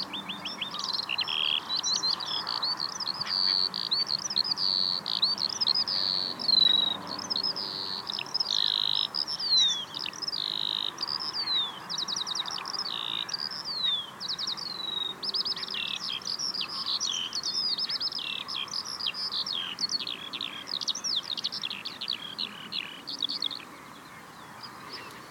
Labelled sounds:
Eurasian Skylark (Alauda arvensis)
- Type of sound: song